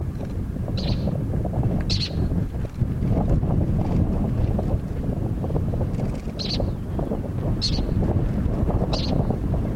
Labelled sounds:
Lesser Kestrel (Falco naumanni)
- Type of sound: call
- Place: Baatsagaan, Bayankhongor, Mongolia
- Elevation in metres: 1300
- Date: 2017-05-28 11:00